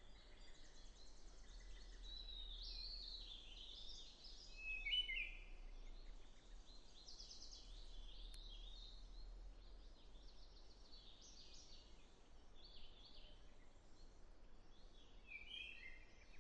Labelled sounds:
Blue-fronted Robin (Cinclidium frontale)
- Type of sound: song